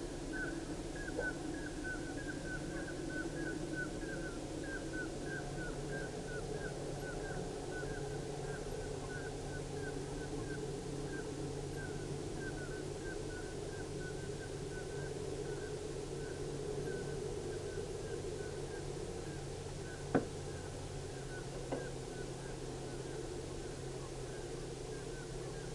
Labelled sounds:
Common Scoter (Melanitta nigra)
- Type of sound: nocturnal flight call